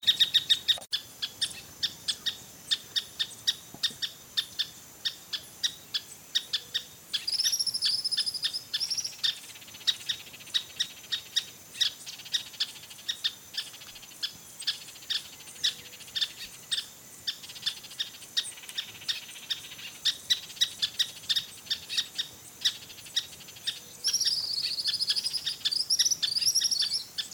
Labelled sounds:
Grey-capped Flycatcher (Myiozetetes granadensis)
- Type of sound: call
- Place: Bahía Drake, Puntarenas, Costa Rica
- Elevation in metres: 40
- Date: 2020-01-24 06:30